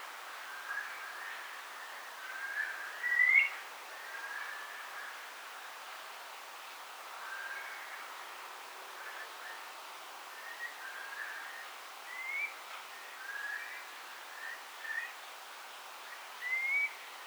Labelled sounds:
Eurasian Curlew (Numenius arquata)